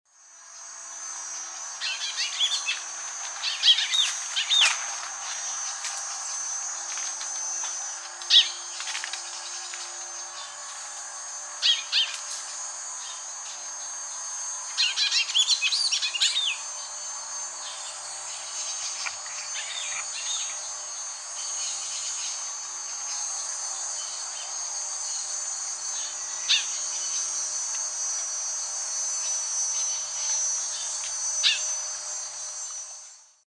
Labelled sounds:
Red-capped Cardinal (Paroaria gularis)
- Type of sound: call, song, calls
- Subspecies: gularis
- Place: Sucumbíos: 'La Selva Jungle Lodge', n bank Río Napo, Ecuador
- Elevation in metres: 220